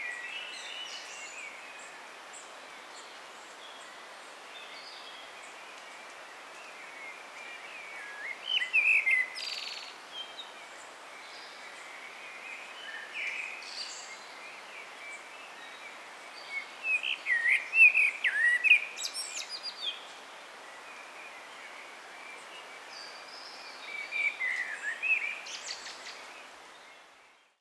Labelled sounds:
Common Blackbird (Turdus merula)
- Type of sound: song